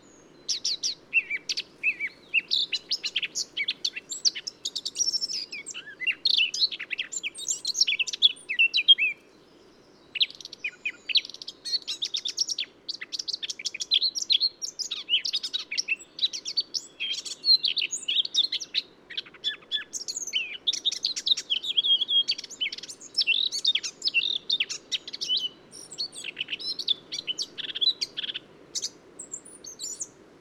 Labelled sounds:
Garden Warbler (Sylvia borin)
- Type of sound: song